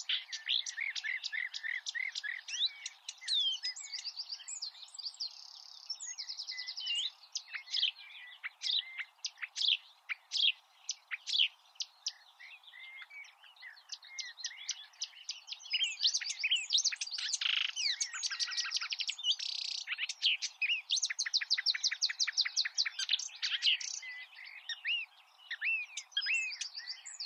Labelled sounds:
Marsh Warbler (Acrocephalus palustris)
- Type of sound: song